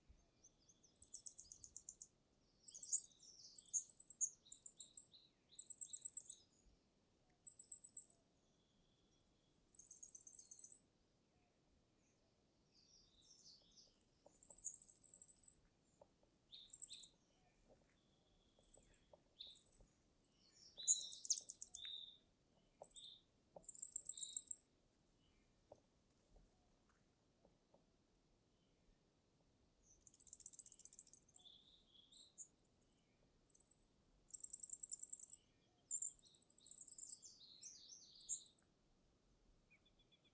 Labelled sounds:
Yellow-faced Grassquit (Tiaris olivaceus)
- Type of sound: song